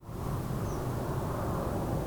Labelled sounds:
Tree Pipit (Anthus trivialis)
- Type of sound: flight call
- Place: Amersfoort, Amersfoort, Utrecht, Netherlands
- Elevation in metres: 30
- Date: 2019-08-25 05:22
- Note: who knows? heard on night recording. thanks, Frank